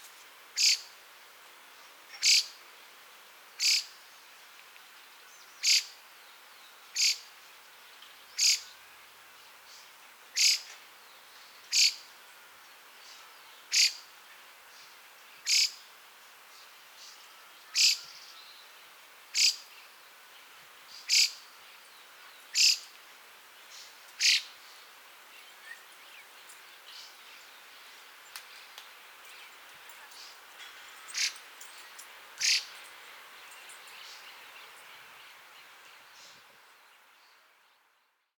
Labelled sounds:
Austral Thrush (Turdus falcklandii)
- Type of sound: alarm call